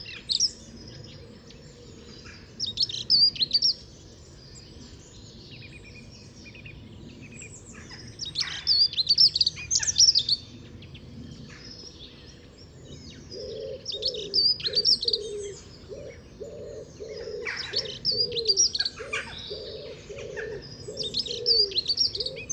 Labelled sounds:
Dunnock (Prunella modularis)
- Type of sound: song